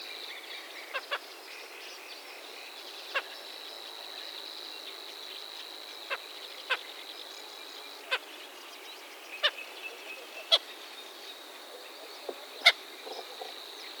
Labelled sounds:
Black-headed Gull (Chroicocephalus ridibundus)
- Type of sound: call, flight call
- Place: Nemunas Delta area, Lithuania
- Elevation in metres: 0
- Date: 2015-05-19 21:52
- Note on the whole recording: short calls (excitement calls?) given by one individual first from ground, then taking off and circling, two typical long calls also given